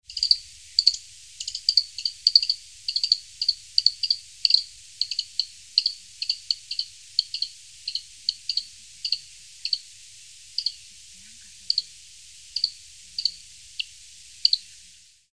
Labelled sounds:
White-throated Treerunner (Pygarrhichas albogularis)
- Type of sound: song
- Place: PN Lago Puelo, Chubut, Argentina